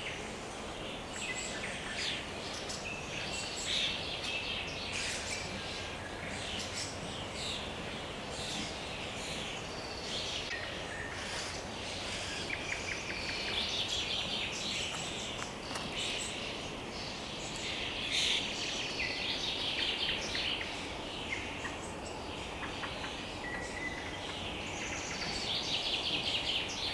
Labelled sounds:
Common Starling (Sturnus vulgaris)
- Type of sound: begging call